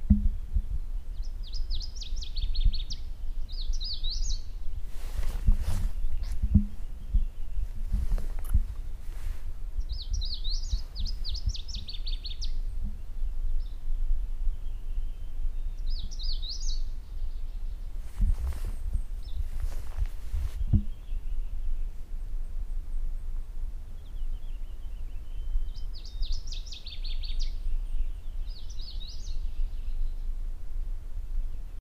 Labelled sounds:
Magnolia Warbler (Setophaga magnolia)